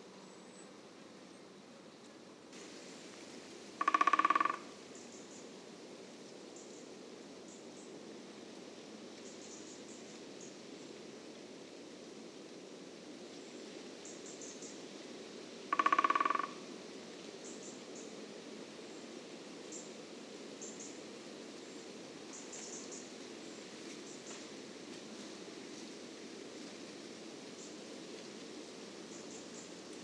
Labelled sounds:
Great Spotted Woodpecker (Dendrocopos major)
- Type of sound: drumming